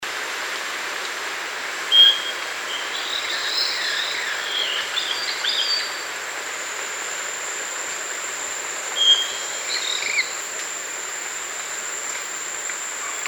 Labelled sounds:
White-bellied Parrot (Pionites leucogaster)
- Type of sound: song
- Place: Guajará-Mirim, RO. c.20 km SE of Pakaas Palafitas Lodge, Brazil
- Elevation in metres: 130
- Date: 2003-03-27 08:48